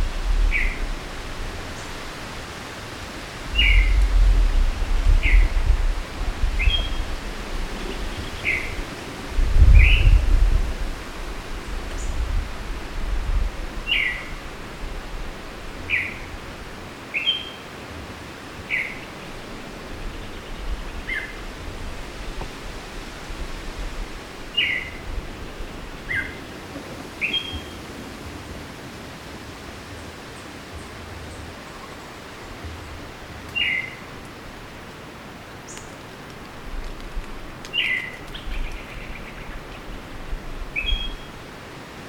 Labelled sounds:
Red-legged Thrush (Turdus plumbeus)